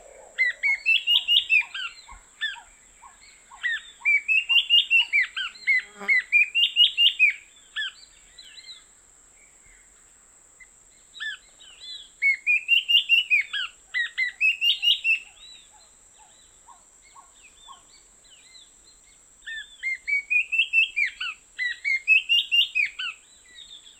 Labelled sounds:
Amazonian Streaked Antwren (Myrmotherula multostriata)
- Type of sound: song
- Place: Palestina, Baures, Itenez, Beni Department, Bolivia
- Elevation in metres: 170
- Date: 2020-11-02 16:36